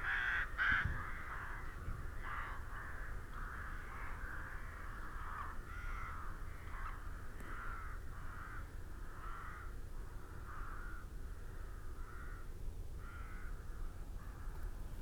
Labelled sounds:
Rook (Corvus frugilegus)